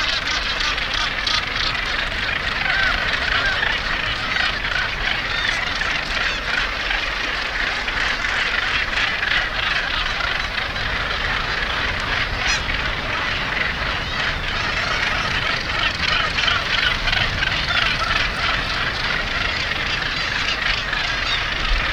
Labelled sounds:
Northern Gannet (Morus bassanus)